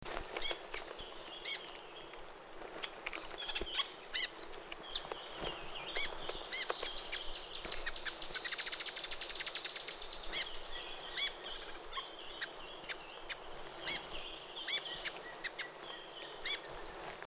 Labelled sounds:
Rufous-headed Tanager (Hemithraupis ruficapilla)
- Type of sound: call, song
- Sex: female
- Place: São Miguel Arcanjo, São Paulo, Brazil
- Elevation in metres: 800
- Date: 2016-10-06 07:00
- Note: FCF2016 - Fonoteca Casa da Floresta